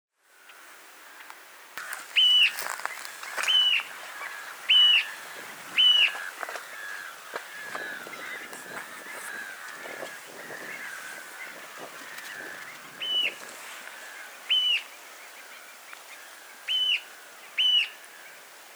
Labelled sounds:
Tschudi's Nightjar (Systellura decussata)
- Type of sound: call, song
- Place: Represa Tinajones, Lambayeque, Peru
- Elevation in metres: 190
- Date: 2016-10-05 18:30